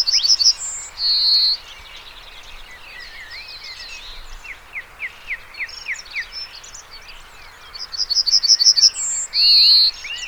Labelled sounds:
Yellowhammer (Emberiza citrinella)
- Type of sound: song